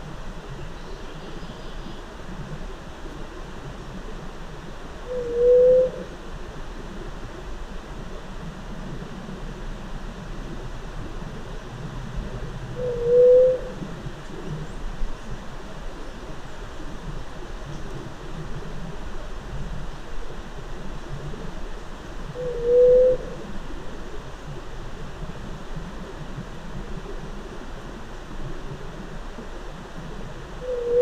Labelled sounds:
White-tipped Dove (Leptotila verreauxi)
- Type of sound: song